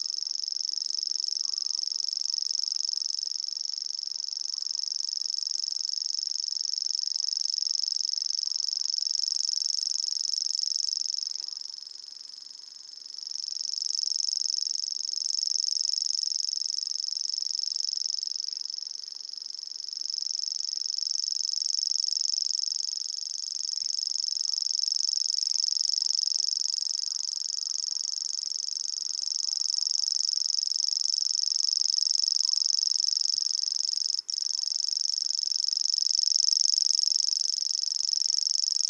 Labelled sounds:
Common Grasshopper Warbler (Locustella naevia)
- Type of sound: song